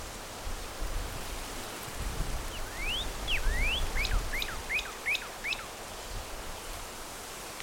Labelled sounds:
Northern Cardinal (Cardinalis cardinalis)
- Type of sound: song
- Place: Río Lagartos Rancho San Salvador, Yucatán, Mexico
- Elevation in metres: 10
- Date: 2017-01-13 07:30